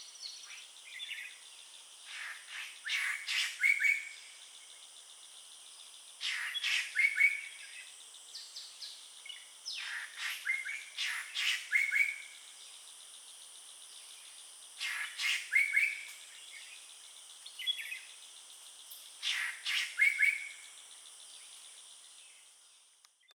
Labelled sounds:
Greater Racket-tailed Drongo (Dicrurus paradiseus)